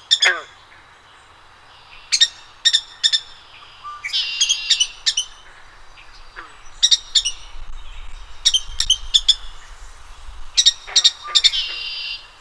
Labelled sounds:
Virginia Rail (Rallus limicola)
- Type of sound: call